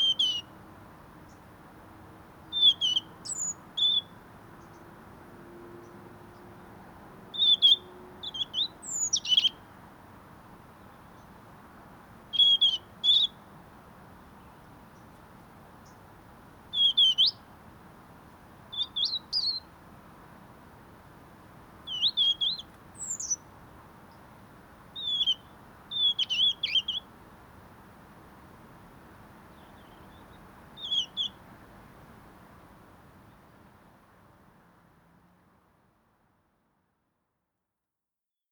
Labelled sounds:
European Robin (Erithacus rubecula)